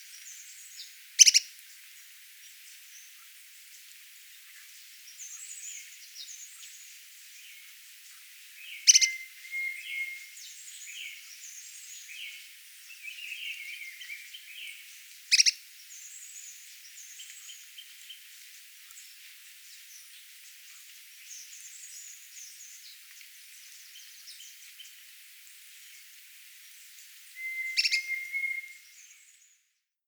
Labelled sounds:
Sulphur-bellied Tyrannulet (Mecocerculus minor)
- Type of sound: call
- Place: Cabanas San Isidro, Cosanga Valley, Ecuador
- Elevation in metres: 2000
- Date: 2017-10-10 12:15